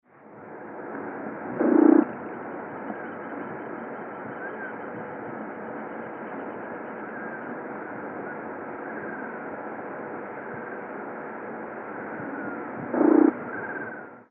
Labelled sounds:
Spectacled Tyrant (Hymenops perspicillatus)
- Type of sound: call
- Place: Estancia San Juan Poriahu, Corrientes, Argentina
- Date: 2002-11-25